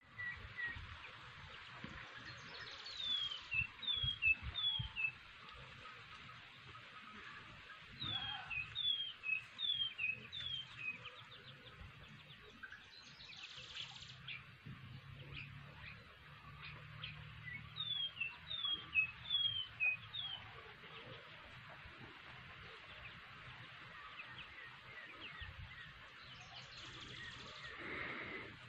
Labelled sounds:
Spotted Palm Thrush (Cichladusa guttata)
- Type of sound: imitation, song, mimicry/imitation
- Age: adult
- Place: Mandegee farm, oloitoktok, Kenya
- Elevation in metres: 1500
- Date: 2021-02-24 13:22
- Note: on low bushes in lantana camara bush